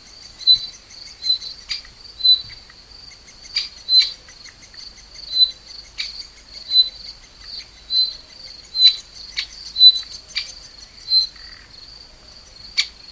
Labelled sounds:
Great Spotted Woodpecker (Dendrocopos major)